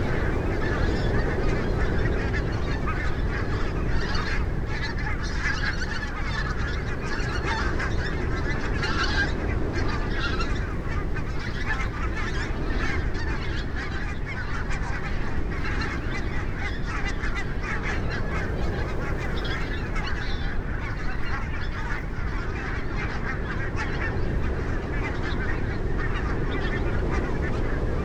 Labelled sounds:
Barnacle Goose (Branta leucopsis)